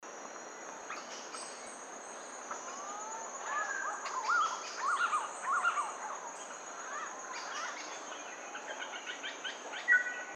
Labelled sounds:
Pink-necked Green Pigeon (Treron vernans)
- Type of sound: song
- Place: North Siberut, Kepulauan Mentawai, West Sumatra, Indonesia
- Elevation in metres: 50
- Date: 2019-08-24 07:26